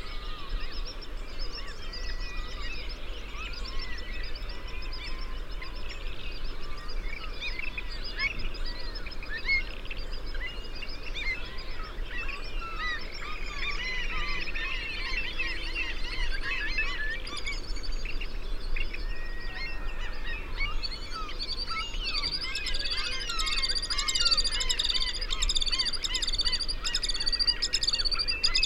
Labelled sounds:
Common Sandpiper (Actitis hypoleucos)